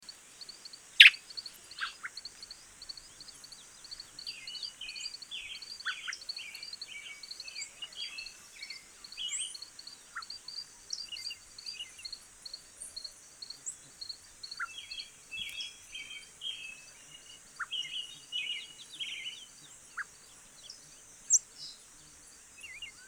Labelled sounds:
Black-billed Seed Finch (Sporophila atrirostris)
- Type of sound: call, song
- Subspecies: atrirostris
- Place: Paquisha-Guayzimi Road, 5km south of Paquisha, Zamora-Chinchipe, Ecuador
- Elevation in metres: 850
- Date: 2013-01-26 16:00
- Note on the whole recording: natural calls and one song from a male bird in a wet grassy pasture with some shrubs and a few taller trees. In this cut the bird was singing from the top of a tall shrub near the edge of the pasture